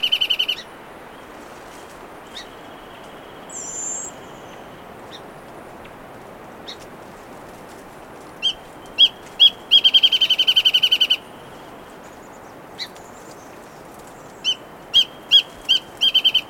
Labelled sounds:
Wrentit (Chamaea fasciata)
- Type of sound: call
- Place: Patrick Point State Park, Humboldt County, California, United States
- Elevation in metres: 100
- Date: 2016-12-27 07:30
- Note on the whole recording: in response to its own call